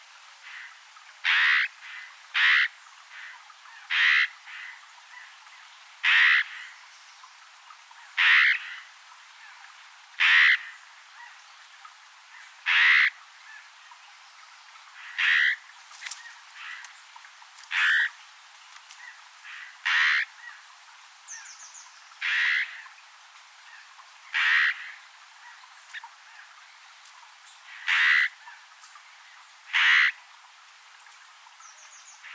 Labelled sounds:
Spot-breasted Antvireo (Dysithamnus stictothorax)
- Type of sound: call
- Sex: female
- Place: Parque do Zizo, Sao Paulo State, Brazil
- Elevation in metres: 700
- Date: 2016-09-08 14:30